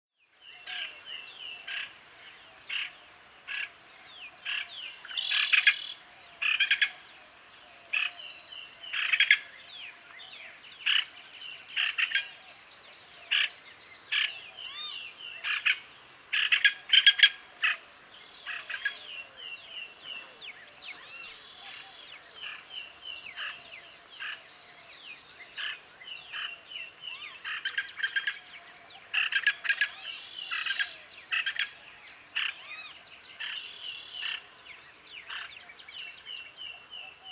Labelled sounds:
Plain Chachalaca (Ortalis vetula)
- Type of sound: call
- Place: Salineno, Starr Co., TX, United States
- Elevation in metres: 60
- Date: 2015-05-08 07:51
- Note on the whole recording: scattered birds along river